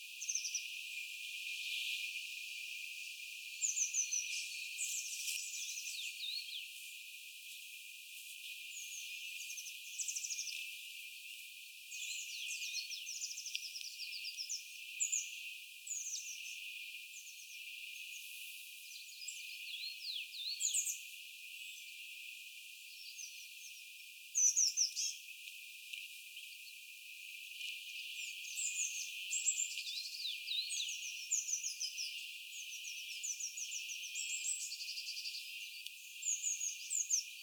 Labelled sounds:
Eurasian Blue Tit (Cyanistes caeruleus)
- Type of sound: call